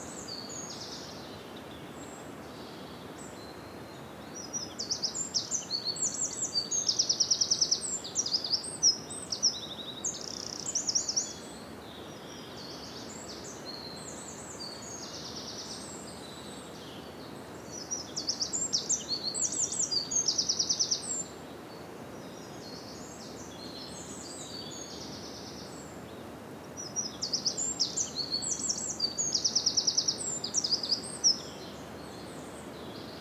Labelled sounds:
Eurasian Wren (Troglodytes troglodytes)
- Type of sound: song